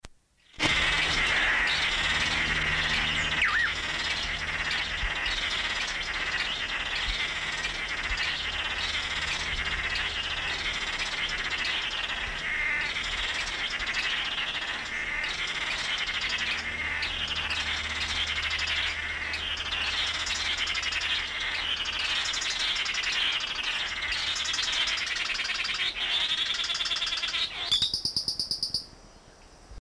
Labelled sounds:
Blue Manakin (Chiroxiphia caudata)
- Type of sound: vocalizations by several males displaying to a female
- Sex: female, male
- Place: Ubatuba, SP. Prumirim, Brazil
- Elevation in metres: 140
- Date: 1994-12-30 07:00
- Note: humid forest - truncated